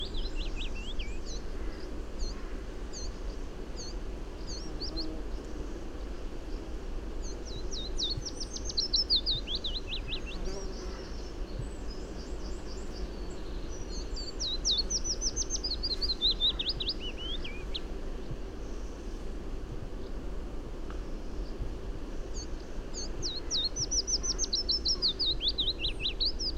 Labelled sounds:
Willow Warbler (Phylloscopus trochilus)
- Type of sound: aberrant, song, mixed singer
- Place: Ireland (near Mallow), Cork, County Cork, Ireland
- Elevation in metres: 60
- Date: 2021-06-27 16:00